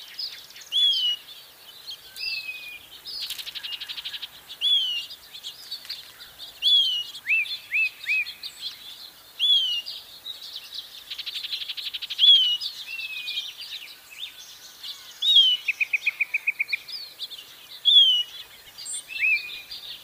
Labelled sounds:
Say's Phoebe (Sayornis saya)